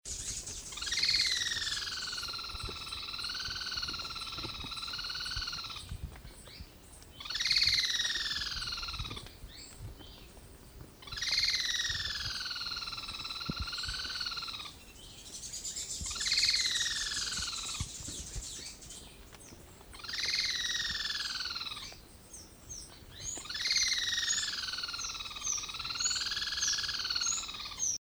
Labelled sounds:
Striped Treehunter (Thripadectes holostictus)
- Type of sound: song
- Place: 9km ENE Mindo, Pichincha, Ecuador
- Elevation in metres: 2200
- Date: 1997-07-19 06:20